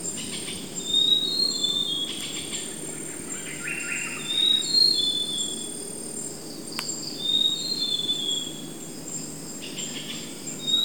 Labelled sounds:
Grey-chested Jungle Flycatcher (Cyornis umbratilis)
- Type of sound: song
- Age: adult
- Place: Gunung Arong Forest Reserve, Mersing (near Endau), Johor, Malaysia
- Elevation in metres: 10
- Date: 2019-10-13 08:15